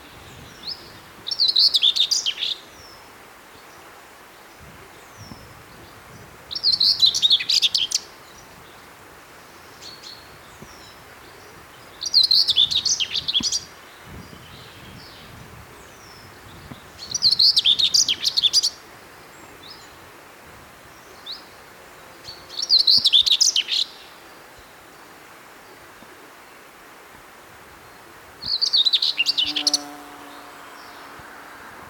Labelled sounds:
Common Whitethroat (Curruca communis)
- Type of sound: song
- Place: Inch, County Cork, Ireland
- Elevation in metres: 20
- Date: 2018-04-28 15:42
- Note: Apparent crystallised song, recording unfiltered. Responded to 'unintentional playback' of a recording I'd made earlier of the same bird giving a less crystallised song, which I stopped playing immediately once I realised that the bird responded (had listened just to see how the sound came out). This recording was made a little while afterwards, but I can't be sure that it wasn't still acting in response to the stimulus